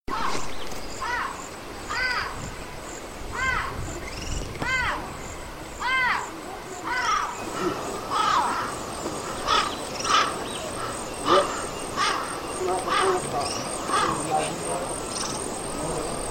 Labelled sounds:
White-billed Crow (Corvus woodfordi)
- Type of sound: call
- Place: Nr Tirotonga, Isabel Province, Solomon Islands
- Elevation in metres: 550
- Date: 2015-05-24 10:30
- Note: Partly mono recording